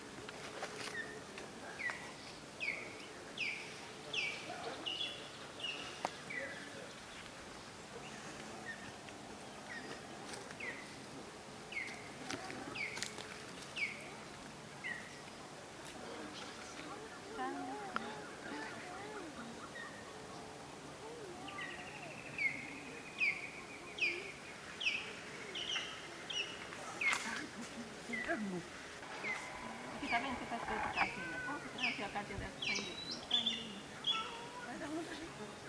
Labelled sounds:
Western Osprey (Pandion haliaetus)
- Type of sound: song
- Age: adult
- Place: Condomínio Mansões do Araguaia - Nova Crixás, Goiás, Brazil
- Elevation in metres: 240
- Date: 2023-10-14 12:21
- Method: in the hand